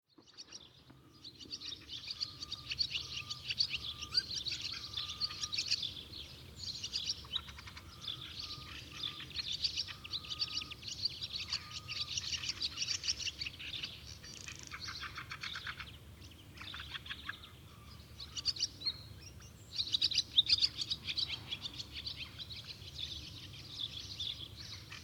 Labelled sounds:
Barn Swallow (Hirundo rustica)
- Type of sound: call, song
- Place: Vehmaa, Vakka-Suomi, Finland
- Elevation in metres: 30
- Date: 2007-06-29 06:00